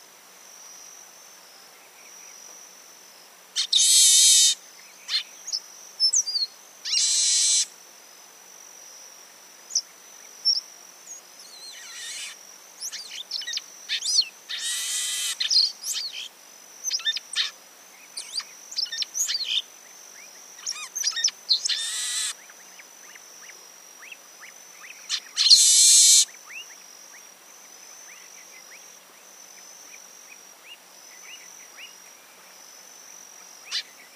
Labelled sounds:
Red-breasted Blackbird (Leistes militaris)
- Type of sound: song